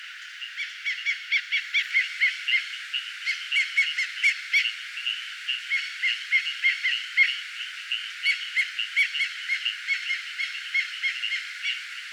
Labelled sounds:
Giant Kingfisher (Megaceryle maxima)
- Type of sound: call, flight call
- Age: adult
- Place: Mount Kenya Forest (near Kimunye), Mount Kenya Forest, Kirinyaga County, Kenya
- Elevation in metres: 1900
- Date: 2022-04-16 07:00